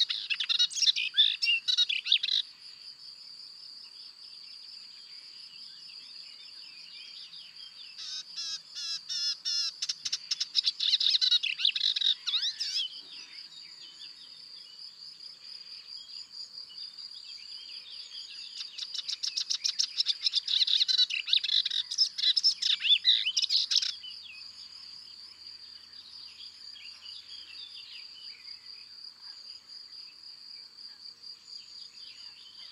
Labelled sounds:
Melodious Warbler (Hippolais polyglotta)
- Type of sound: song